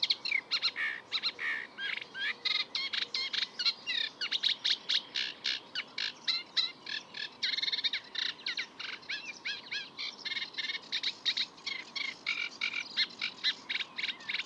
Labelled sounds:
Eurasian Reed Warbler (Acrocephalus scirpaceus)
- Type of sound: song